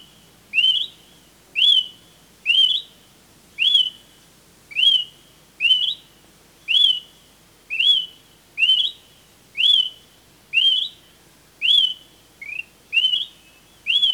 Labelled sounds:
Smoke-colored Pewee (Contopus fumigatus)
- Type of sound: dawn song